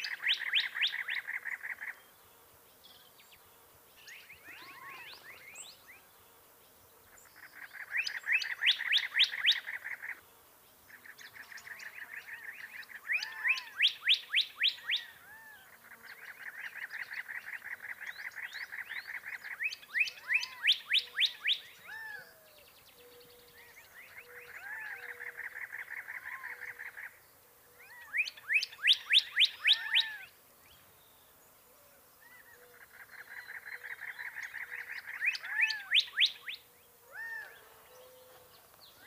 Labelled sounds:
Pyrrhuloxia (Cardinalis sinuatus)
- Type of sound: song